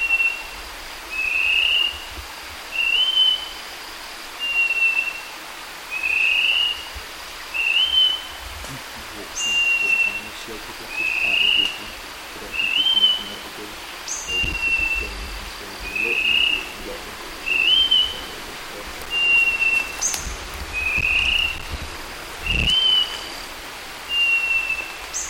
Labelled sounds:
Great Shortwing (Heinrichia calligyna)
- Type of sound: song